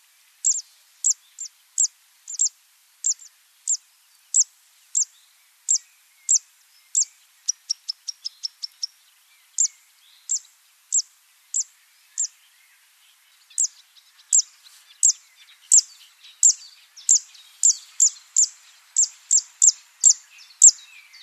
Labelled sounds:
Zitting Cisticola (Cisticola juncidis)